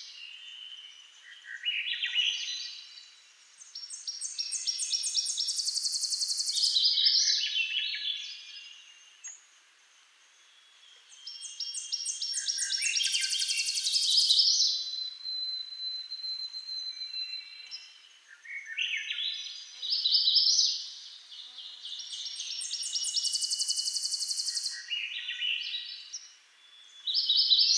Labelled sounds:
Magnolia Warbler (Setophaga magnolia)
- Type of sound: song